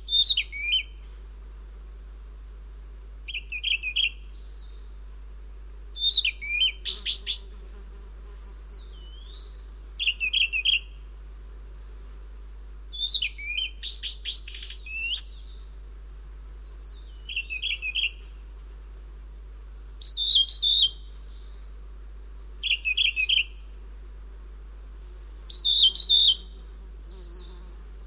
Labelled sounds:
Firethroat (Calliope pectardens)
- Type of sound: song